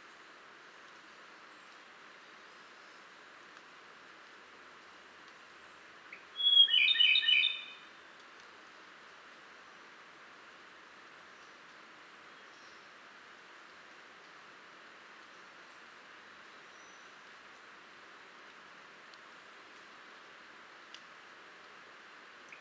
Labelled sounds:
Ryukyu Robin (Larvivora komadori)
- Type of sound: song